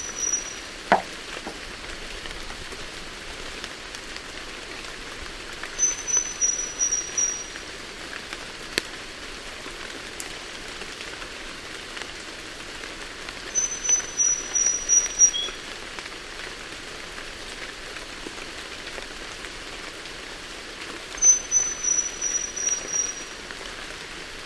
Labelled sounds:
Tawny-backed Fantail (Rhipidura superflua)